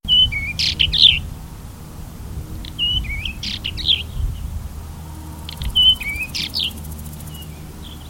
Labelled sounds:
Buff-streaked Chat (Campicoloides bifasciatus)
- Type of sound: song
- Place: Grahamstown, Western District, Eastern Cape, South Africa
- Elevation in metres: 700
- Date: 2015-09-06 11:00